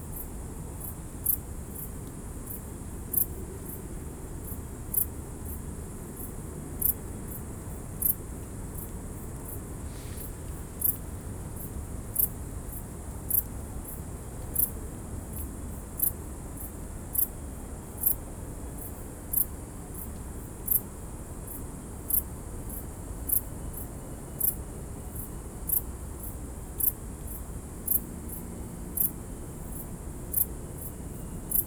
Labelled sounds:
Dark Bush-cricket (Pholidoptera griseoaptera)
- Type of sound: calling song
- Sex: male
- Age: adult
- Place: Cheboksary, Gorod Cheboksary, Chuvashia, Russian Federation
- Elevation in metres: 140
- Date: 2023-08-15 20:30